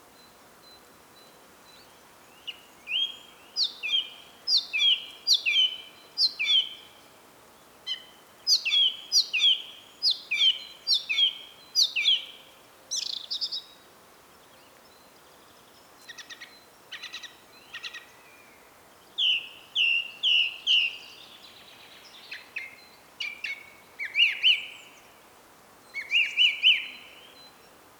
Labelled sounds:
Song Thrush (Turdus philomelos)
- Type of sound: song